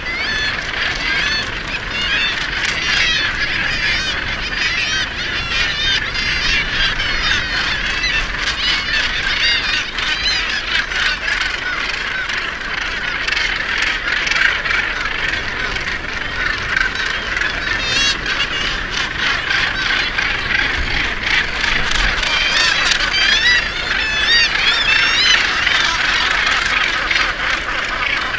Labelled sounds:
Northern Gannet (Morus bassanus)